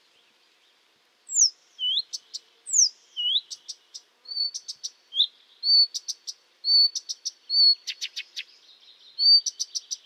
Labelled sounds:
Blyth's Reed Warbler (Acrocephalus dumetorum)
- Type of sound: song